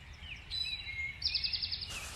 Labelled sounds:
Eastern Towhee (Pipilo erythrophthalmus)
- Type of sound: song
- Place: Pelee (near Kingsville), Essex County, Ontario, Canada
- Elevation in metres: 180
- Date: 2020-05-01 06:34